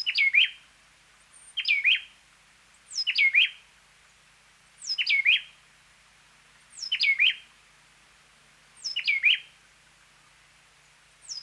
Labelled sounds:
Grey-breasted Wood Wren (Henicorhina leucophrys)
- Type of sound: song